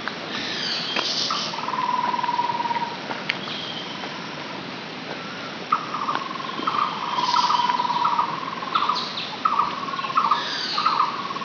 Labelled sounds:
Blue-throated Barbet (Psilopogon asiaticus)
- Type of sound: song